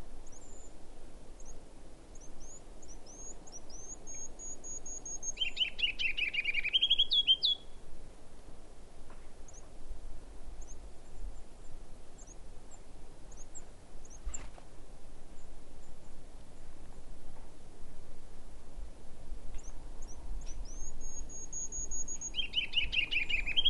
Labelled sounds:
Ruby-crowned Kinglet (Corthylio calendula)
- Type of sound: song